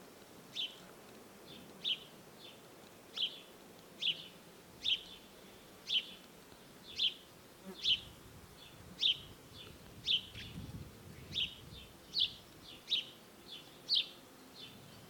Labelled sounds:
House Sparrow (Passer domesticus)
- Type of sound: call
- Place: Gmina Krzemieniewo (near Bojanice), leszczyński, Wielkopolskie, Poland
- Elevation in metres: 100
- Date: 2022-05-01 13:00
- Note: Small old orchard in a small village adjacent to big cowshed. Recorder Zoom H5+Sennheiser MKE600. No edit